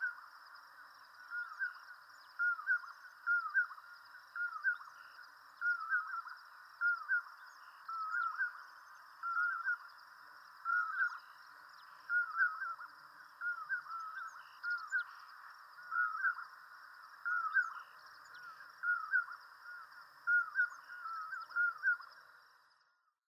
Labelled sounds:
Common Poorwill (Phalaenoptilus nuttallii)
- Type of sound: song